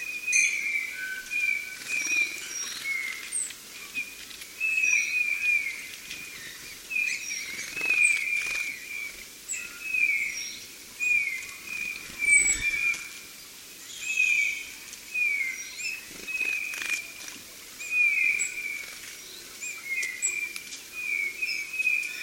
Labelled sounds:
Eurasian Bullfinch (Pyrrhula pyrrhula)